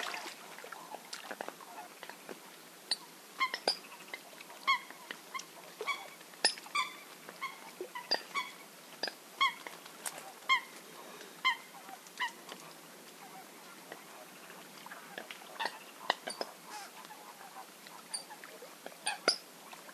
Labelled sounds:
Eurasian Coot (Fulica atra)
- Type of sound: call